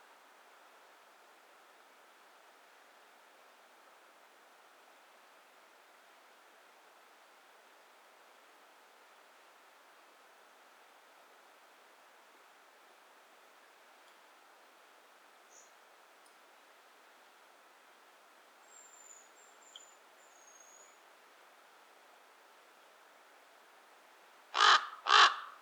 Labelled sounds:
Northern Raven (Corvus corax)
- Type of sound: call